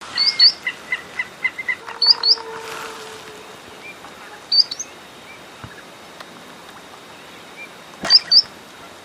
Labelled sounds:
Solitary Sandpiper (Tringa solitaria)
- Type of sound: flight call
- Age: adult
- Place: Santa Rita do Novo Destino, Goiás, Chácara Jayrson, Brazil
- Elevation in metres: 500
- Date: 2021-09-09 8:44